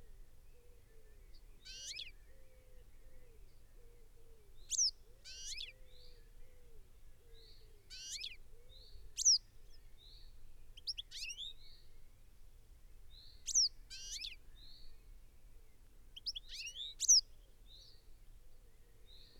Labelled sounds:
Western Yellow Wagtail (Motacilla flava)
- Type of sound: call